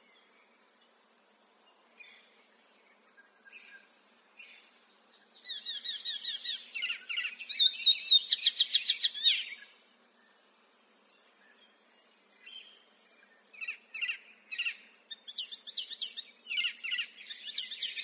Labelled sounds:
Icterine Warbler (Hippolais icterina)
- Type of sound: song